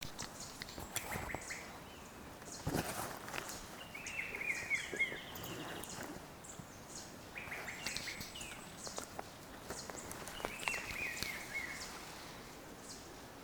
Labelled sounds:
Black-billed Peppershrike (Cyclarhis nigrirostris)
- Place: Villamaría, Caldas, Colombia
- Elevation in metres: 2300
- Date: 2021-01-12 11:00